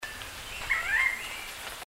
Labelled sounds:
Ruddy Foliage-gleaner (Clibanornis rubiginosus)
- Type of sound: call
- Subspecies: fumosus
- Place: Estación Biológica Las Cruces, San Vito de Coto Brus, Puntarenas, Costa Rica
- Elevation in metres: 1100
- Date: 2014-01-23 07:00